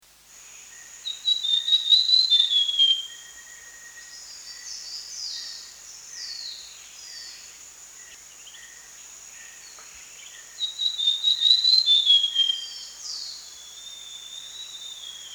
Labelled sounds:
Brown Fulvetta (Alcippe brunneicauda)
- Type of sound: song
- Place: Danum Valley, Sabah, Borneo, Malaysia
- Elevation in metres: 240